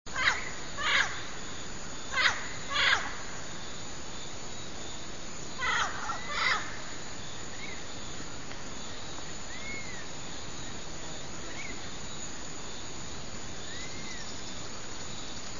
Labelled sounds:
Yellow-naped Amazon (Amazona auropalliata)
- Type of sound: song
- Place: Alamikangban, La Mosquitia, RAAN, Nicaragua
- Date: 2002-09-10